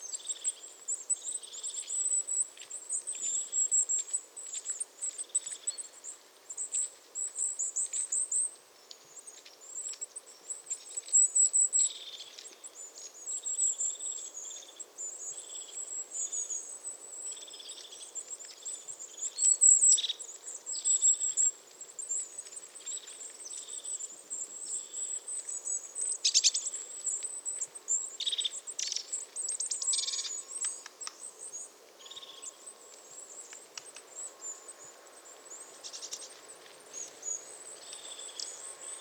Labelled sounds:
Goldcrest (Regulus regulus)
- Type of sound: call, flight call
- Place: Saint-Léger-en-Yvelines, Yvelines, Île-de-France, France
- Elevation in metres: 130
- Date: 2021-01-10 08:00